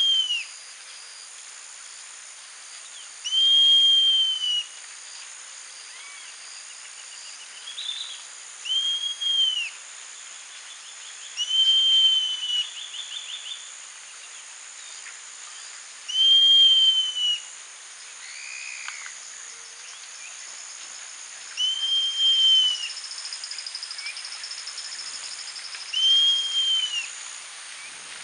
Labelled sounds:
Rusty-margined Flycatcher (Myiozetetes cayanensis)